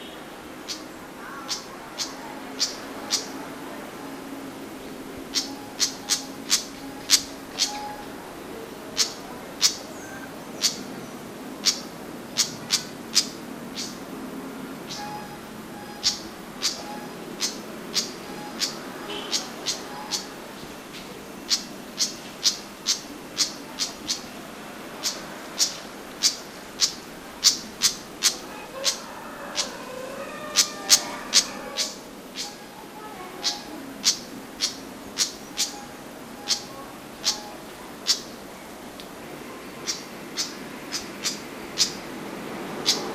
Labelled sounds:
Malaysian Pied Fantail (Rhipidura javanica)
- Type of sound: call
- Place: Kecamatan Kebayoran Baru (near South Jakarta), Kota Jakarta Selatan, Daerah Khusus Ibukota Jakarta, Indonesia
- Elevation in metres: 20
- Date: 2001-09-01 17:45
- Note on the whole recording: 3 birds in trees, in gardens in residential area of Kebayoran Baru, Jalan Mulawarman